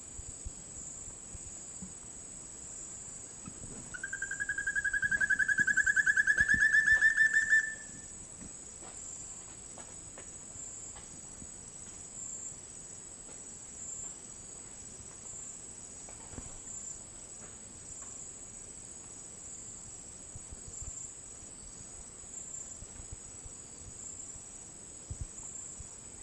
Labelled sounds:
Black-headed Antthrush (Formicarius nigricapillus)
- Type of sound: song